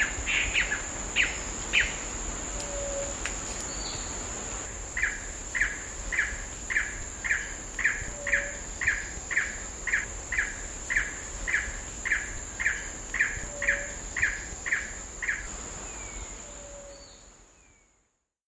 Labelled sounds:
Grey Antbird (Cercomacra cinerascens)